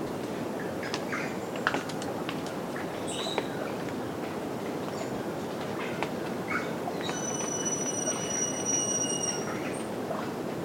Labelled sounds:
Red-bellied Grackle (Hypopyrrhus pyrohypogaster)